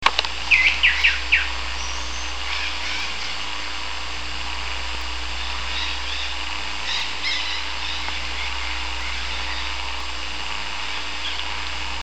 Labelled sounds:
Red-shouldered Macaw (Diopsittaca nobilis)
- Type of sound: flight call
- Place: Engenho Cachoeira Linda, Barreiros, Pernambuco, Brazil
- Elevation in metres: 80
- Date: 2004-10-10 16:30